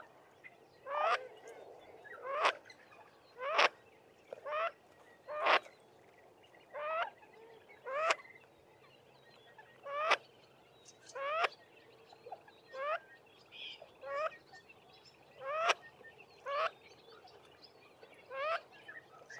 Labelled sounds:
Red-billed Teal (Anas erythrorhyncha)
- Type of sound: call
- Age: adult
- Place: Grahamstown, Western District, Eastern Cape, South Africa
- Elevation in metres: 550
- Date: 2021-04-24 07:30
- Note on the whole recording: Red-billed Teal seen swimming on the edge of the reeds of a large dam and calling continuously early in the morning in autumn